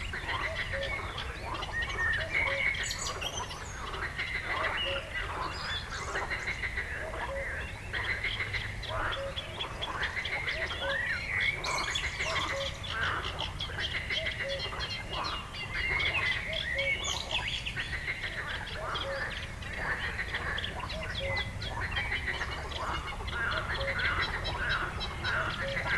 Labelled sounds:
Eurasian Reed Warbler (Acrocephalus scirpaceus)
- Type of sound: song